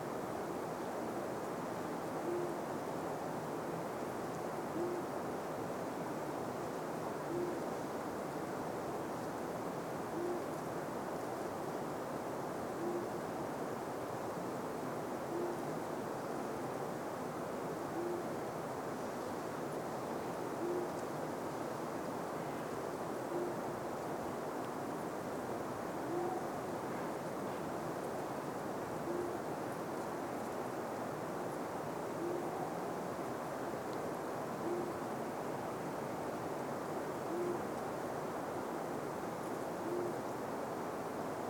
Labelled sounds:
Long-eared Owl (Asio otus)
- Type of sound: song